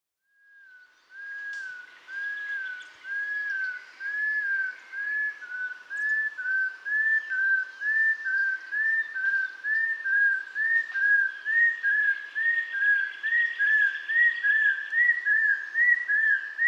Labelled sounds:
Barred Long-tailed Cuckoo (Cercococcyx montanus)
- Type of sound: song
- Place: Magamba forest reserve, Tanga, Tanzania
- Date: 2019-11-01 18:00
- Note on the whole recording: Long call and song